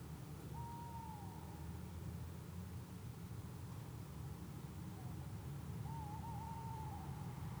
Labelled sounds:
Tawny Owl (Strix aluco)
- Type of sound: song
- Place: Padova, Provincia di Padova, Veneto, Italy
- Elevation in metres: 10
- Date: 2024-04-14 23:41